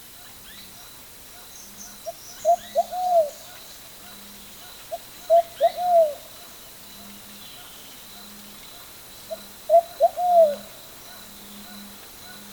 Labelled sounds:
Plumbeous Pigeon (Patagioenas plumbea)
- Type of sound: song
- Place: Bremen-Cuchillas, Vereda Cruces, Filandia, Quindío, Colombia
- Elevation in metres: 1890
- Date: 2008-02-08 06:35
- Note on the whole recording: ID accurancy: 90%. Habitat: Canopy of low montane forest border. Code: OHM023B_2608 Patagioenas subvinacea. Equipment: Marantz PMD 222 with Sennheiser ME 66, TDK 60 SA-II